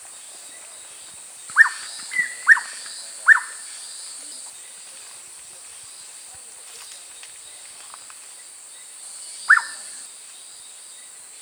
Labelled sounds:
Rusty-cheeked Scimitar Babbler (Erythrogenys erythrogenys)
- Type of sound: song
- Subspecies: celata
- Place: Doi Lang West Slope, Doi Pha Hom Pok National Park, Fang, Chiang Mai, Thailand
- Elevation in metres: 1700
- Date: 2014-02-26 09:00